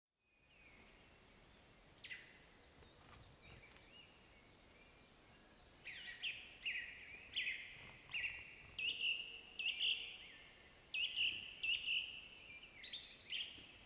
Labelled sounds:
Goldcrest (Regulus regulus)
- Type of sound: call
- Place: Le Bousquet, Aude, Occitanie, France
- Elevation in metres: 1600
- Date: 2024-03-16 19:45